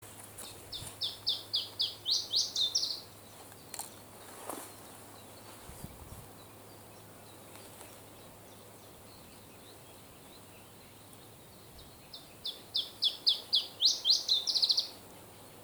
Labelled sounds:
Iberian Chiffchaff (Phylloscopus ibericus)
- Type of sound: song
- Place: Ostholstein (near Fehmarn), Schleswig-Holstein, Germany
- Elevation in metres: 0
- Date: 2016-05-28 11:30
- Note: Song while food searching in smal Elder trees